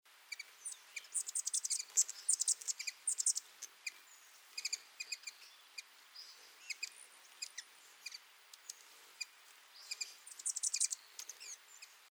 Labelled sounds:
Black-chinned Hummingbird (Archilochus alexandri)
- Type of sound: call
- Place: Portal, Arizona, United States
- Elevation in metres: 1400
- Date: 2010-09-03 07:09